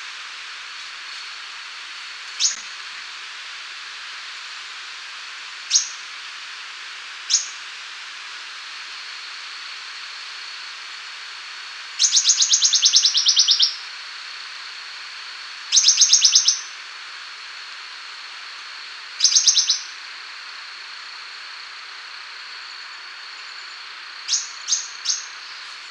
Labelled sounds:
Fork-tailed Sunbird (Aethopyga christinae)